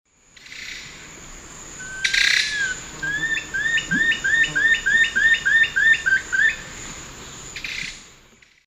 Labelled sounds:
Long-billed Woodcreeper (Nasica longirostris)
- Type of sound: song
- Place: Sucumbíos: 'La Selva Jungle Lodge', n bank Río Napo, Ecuador
- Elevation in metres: 220